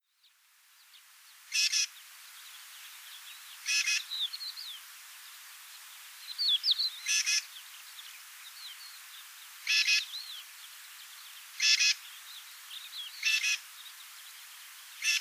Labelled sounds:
Steppe Grey Shrike (Lanius pallidirostris)
- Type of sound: call
- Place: Zhosaly well, Kyzylkum desert, South Kazakhstan province, Kazakhstan
- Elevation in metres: 220
- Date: 2011-04-07 08:30
- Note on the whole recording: two call-types, artesian well on background